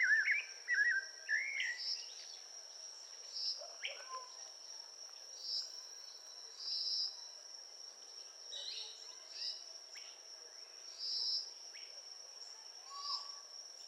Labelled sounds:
Rufous-backed Thrush (Turdus rufopalliatus)
- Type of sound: song